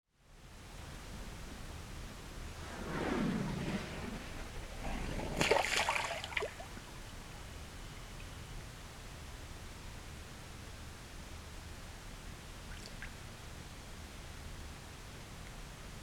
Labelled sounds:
Hoary-headed Grebe (Poliocephalus poliocephalus)
- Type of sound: call
- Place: Mount Wood Homestead area, Sturt NP, New South Wales, Australia
- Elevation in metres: 130
- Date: 2020-08-28 23:30
- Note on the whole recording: Bird coming in to land on water then giving soft calls with a typical Hoary-headed Grebe song given at the end of this cut, presumably from this same individual